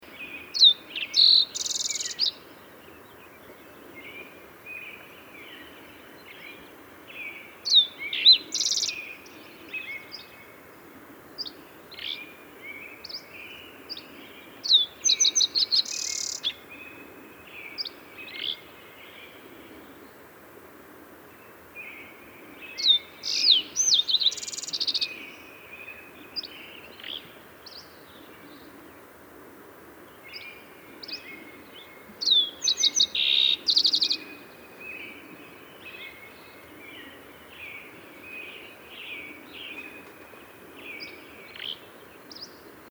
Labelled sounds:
Green-tailed Towhee (Pipilo chlorurus)
- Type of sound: song
- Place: Kingston Canyon, Lander County, Nevada, United States
- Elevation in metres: 2200
- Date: 2022-06-22 07:24